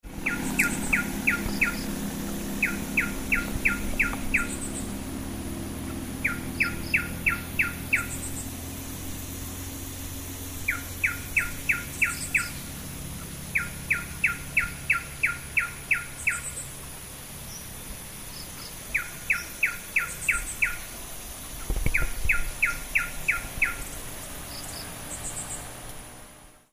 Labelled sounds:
Pin-striped Tit-Babbler (Mixornis gularis)
- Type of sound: song
- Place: Near Sabang, Palawan, Philippines
- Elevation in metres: 50
- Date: 2014-07-23 07:30